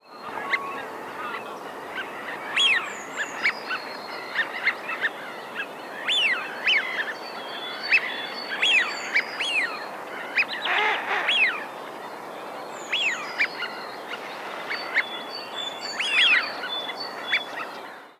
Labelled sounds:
Eurasian Wigeon (Mareca penelope)
- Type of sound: song
- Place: Viikki-Vanhankaupunginlahti, Helsinki, Uusimaa, Finland
- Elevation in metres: 0
- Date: 2020-05-08 05:00